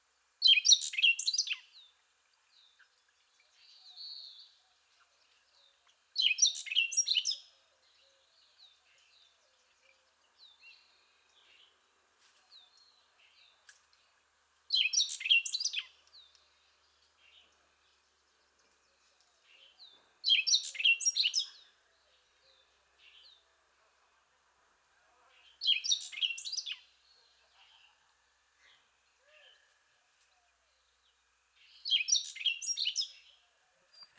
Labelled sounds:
Orange-billed Nightingale-Thrush (Catharus aurantiirostris)
- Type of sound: song